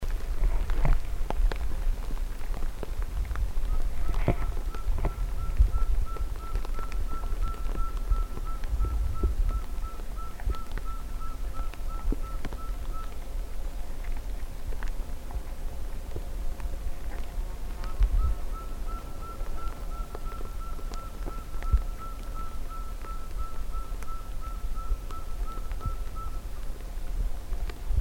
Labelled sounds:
Andean Pygmy Owl (Glaucidium jardinii)
- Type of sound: song
- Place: Colombia Santander, Municipio de Vetas, Paramo de Santurban, Colombia
- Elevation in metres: 3500
- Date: 2012-10-23 07:00